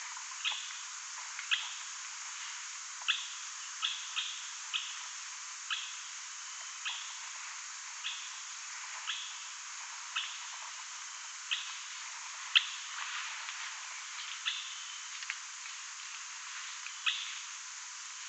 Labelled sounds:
African Goshawk (Accipiter tachiro)
- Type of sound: call, flight call, song
- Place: Wumingu (near Wundanyi), Wundanyi, Taita-Taveta County, Kenya
- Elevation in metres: 1800
- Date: 2022-04-20 09:00
- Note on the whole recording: song/calls given during display flight over dense forest canopy, bird not seen